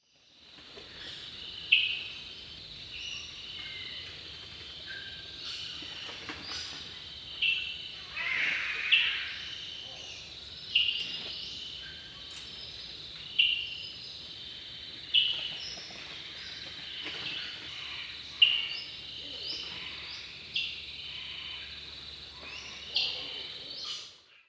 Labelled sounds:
Cryptic Honeyeater (Microptilotis imitatrix)
- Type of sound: call
- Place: Wooroonooran, Tablelands Regional, Queensland, Australia
- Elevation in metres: 750
- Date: 2018-08-25 16:30